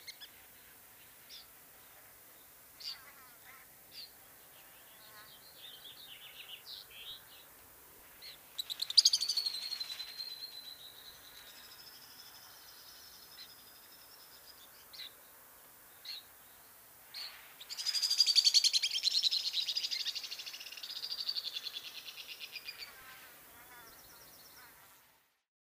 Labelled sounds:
White-throated Swift (Aeronautes saxatalis)